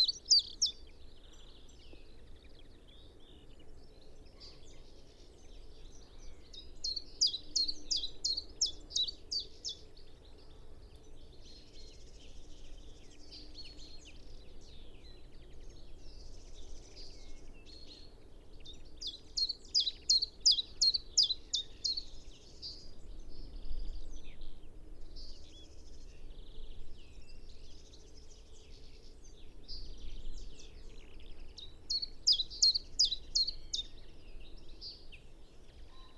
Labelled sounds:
Common Chiffchaff (Phylloscopus collybita)
- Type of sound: song